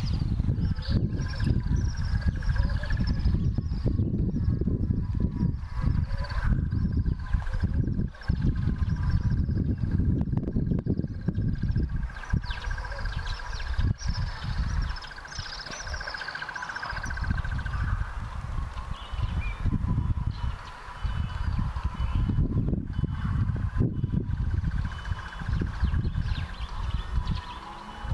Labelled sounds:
Crested Barbet (Trachyphonus vaillantii)
- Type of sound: call